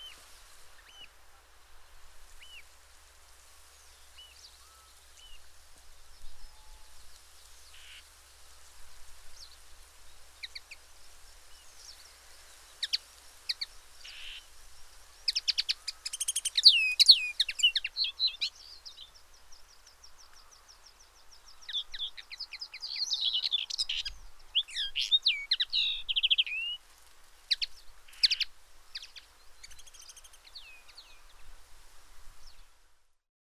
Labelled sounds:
Common Linnet (Linaria cannabina)
- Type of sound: song